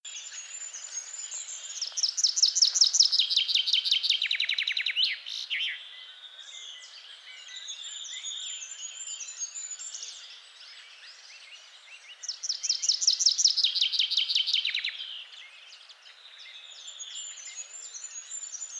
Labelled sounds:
Common Chaffinch (Fringilla coelebs)
- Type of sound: song
- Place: Hansmyra, Straumsbukta, Norway
- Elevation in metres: 90
- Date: 2013-05-12 06:00